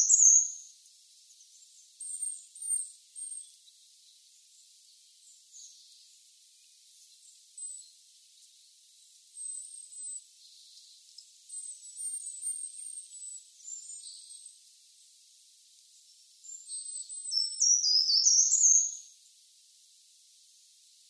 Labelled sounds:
Short-toed Treecreeper (Certhia brachydactyla)
- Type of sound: song